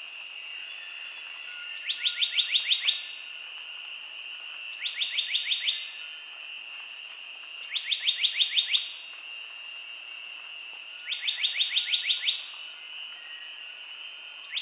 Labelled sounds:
Black-naped Monarch (Hypothymis azurea)
- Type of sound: song